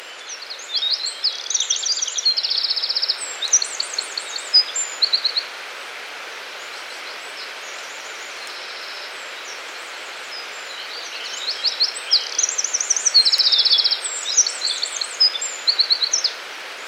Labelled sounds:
Eurasian Wren (Troglodytes troglodytes)
- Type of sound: song
- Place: Miesbach (near Bayrischzell), Oberbayern, Bayern, Germany
- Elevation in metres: 1100
- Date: 2019-05-31 07:00